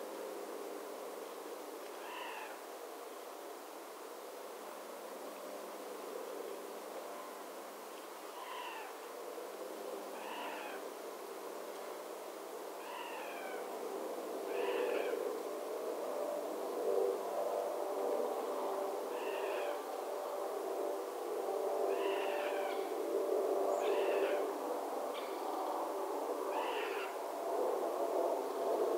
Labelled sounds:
Eurasian Jay (Garrulus glandarius)
- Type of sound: call